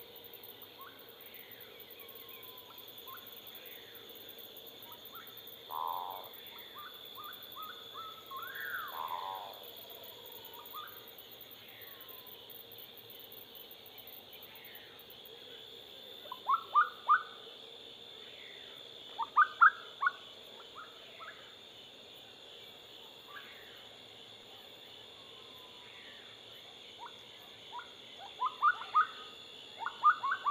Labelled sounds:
Pauraque (Nyctidromus albicollis)